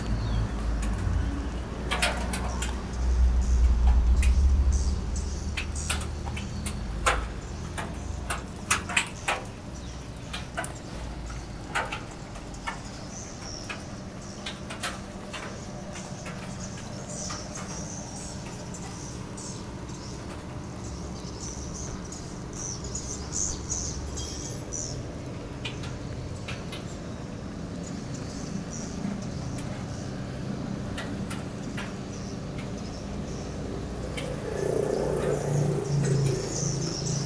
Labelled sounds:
Germain's Swiftlet (Aerodramus germani)
- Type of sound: call
- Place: Mersing (near Endau), Johor, Malaysia
- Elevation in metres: 5
- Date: 2018-06-03 17:00